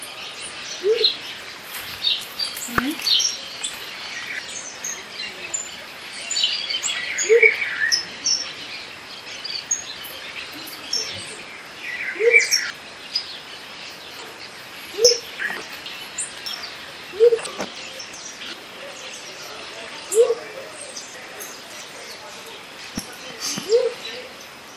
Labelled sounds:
Amazonian Motmot (Momotus momota)
- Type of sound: song
- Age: adult
- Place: Reserva do Setor Sítio de Recreio Caraíbas-Goiânia, Goiás, Brazil
- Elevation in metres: 750
- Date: 2019-12-01 8:16